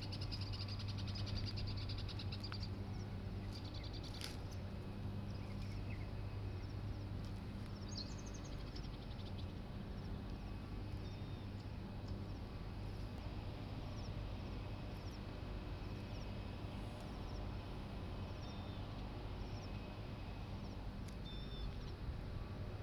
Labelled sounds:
Ashy Prinia (Prinia socialis)